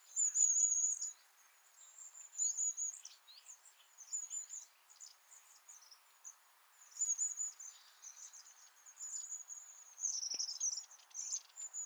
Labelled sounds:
Long-tailed Tit (Aegithalos caudatus)
- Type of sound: call